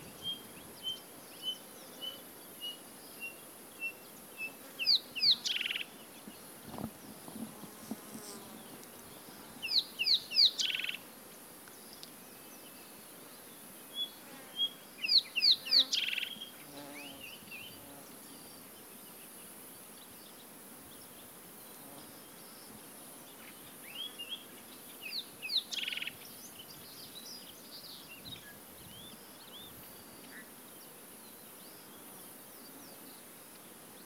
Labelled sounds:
Rattling Cisticola (Cisticola chiniana)
- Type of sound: call